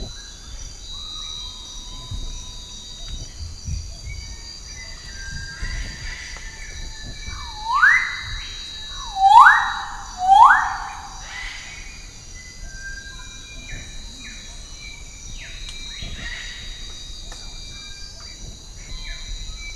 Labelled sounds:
Magnificent Riflebird (Ptiloris magnificus)
- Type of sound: call
- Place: Nimbokrang, Papua, Indonesia
- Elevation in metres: 70
- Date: 2018-08-23 06:00